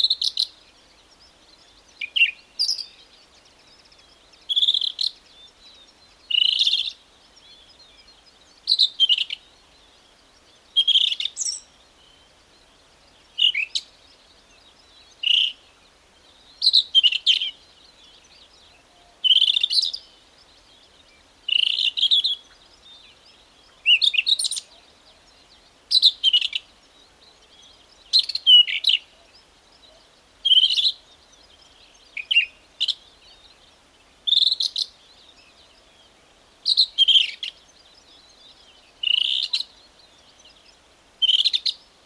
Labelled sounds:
Rufous-tailed Scrub Robin (Cercotrichas galactotes)
- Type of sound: song